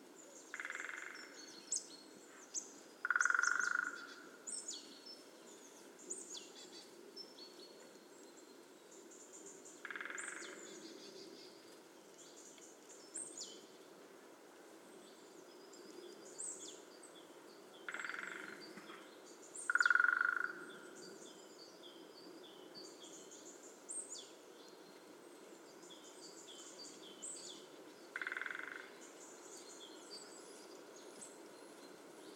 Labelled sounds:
Great Spotted Woodpecker (Dendrocopos major)
- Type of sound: drumming